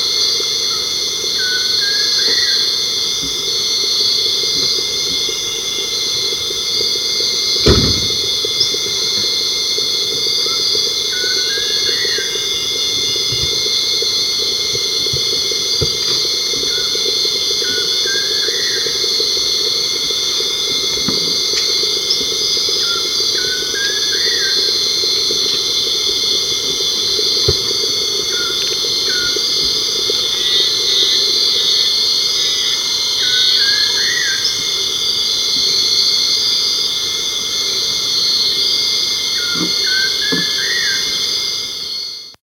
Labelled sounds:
Choco Poorwill (Nyctiphrynus rosenbergi)
- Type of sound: song